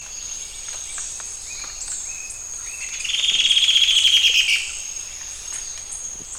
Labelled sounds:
Plain-brown Woodcreeper (Dendrocincla fuliginosa)
- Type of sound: short rattle
- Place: Caño Colorado, Monagas 0 -, Venezuela
- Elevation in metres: 20
- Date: 1993-10-17